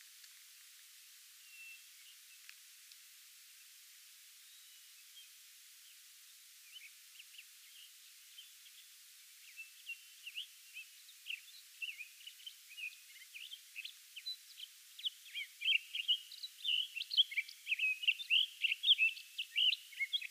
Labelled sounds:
Townsend's Solitaire (Myadestes townsendi)
- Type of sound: flight song